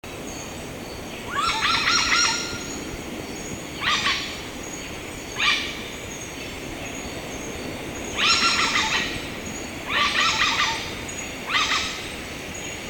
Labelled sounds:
Palawan Hornbill (Anthracoceros marchei)
- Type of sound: call
- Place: St. Paul's Subterranean national park, Palawan, Philippines
- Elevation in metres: 100
- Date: 1985-04-05 17:00
- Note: At least two birds in canopy of forest, on slope 100m above the beach